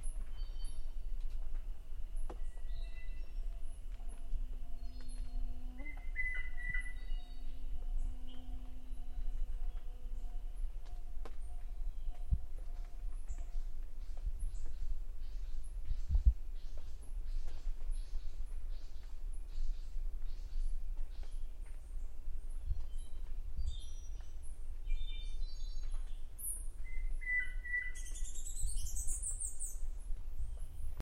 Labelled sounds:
Yellow-breasted Antpitta (Grallaria flavotincta)
- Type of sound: song